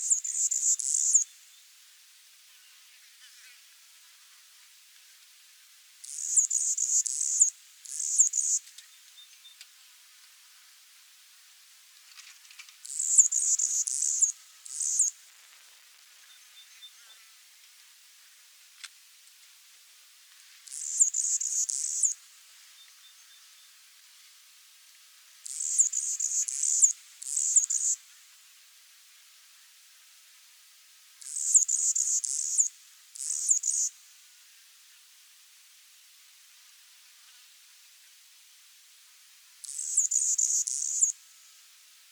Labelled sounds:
Anna's Hummingbird (Calypte anna)
- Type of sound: song